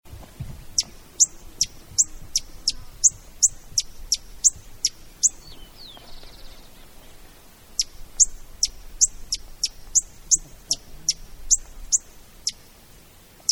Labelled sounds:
White-vented Violetear (Colibri serrirostris)
- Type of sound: song
- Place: Catamarca: 530 m ENE of confluence of Río del Monte and Río Huañamil, Argentina
- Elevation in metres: 1770
- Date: 2022-11-28 08:50
- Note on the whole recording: Hillside with dry Baccharis shrubbery